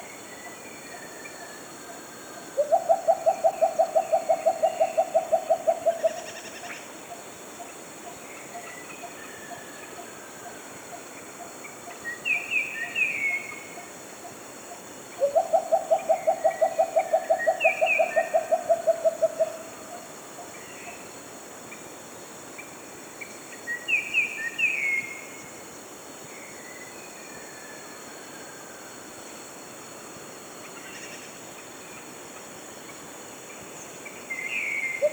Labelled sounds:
Philippine Coucal (Centropus viridis)
- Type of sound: song